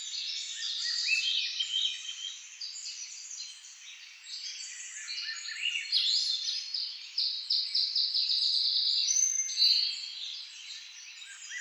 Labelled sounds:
Swainson's Thrush (Catharus ustulatus)
- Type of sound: song